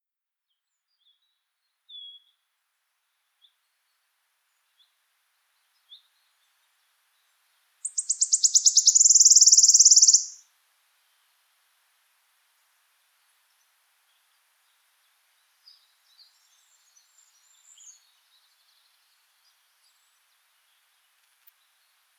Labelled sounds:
Wood Warbler (Phylloscopus sibilatrix)
- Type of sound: song
- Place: Elspeet, Nunspeet, Gelderland, Netherlands
- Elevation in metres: 40
- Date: 2015-05-09 05:13